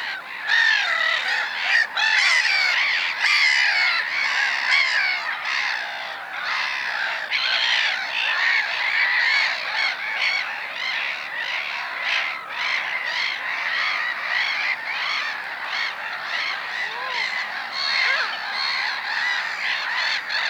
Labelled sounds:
Gull at